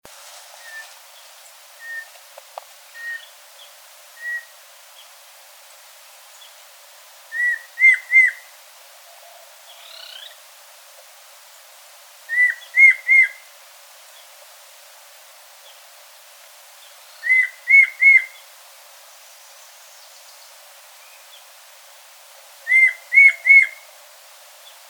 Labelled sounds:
White-bellied Antpitta (Grallaria hypoleuca)
- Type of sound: call, song
- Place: Peru NE of San Jose de Lourdes, Cajamarca, Peru
- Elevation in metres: 2100
- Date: 1998-08-16 10:00